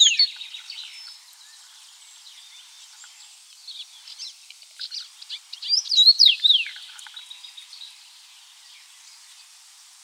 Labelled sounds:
Common Rosefinch (Carpodacus erythrinus)
- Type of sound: song